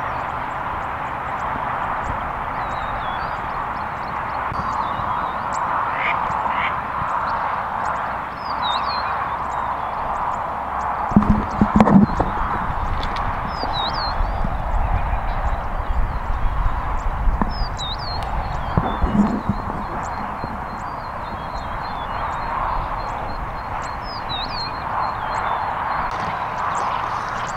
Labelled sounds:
Rufous-naped Lark (Mirafra africana)